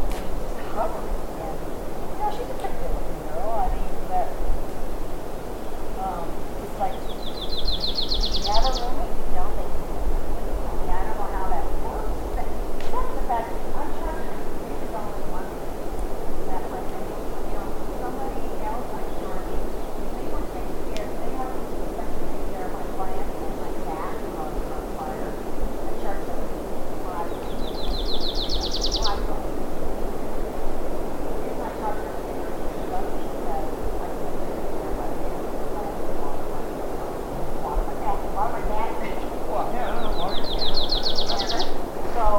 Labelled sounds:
Grace's Warbler (Setophaga graciae)
- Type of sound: song